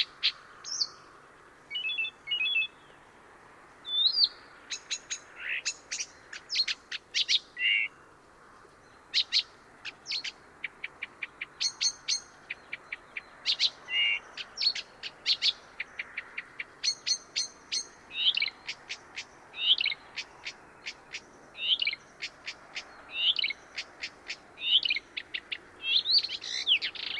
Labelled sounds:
Blyth's Reed Warbler (Acrocephalus dumetorum)